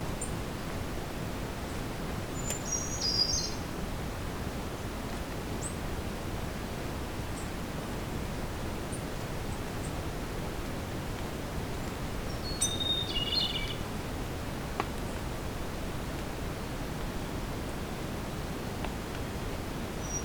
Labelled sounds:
Black-billed Nightingale-Thrush (Catharus gracilirostris)
- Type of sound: song
- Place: Panama
- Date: 2009-08-17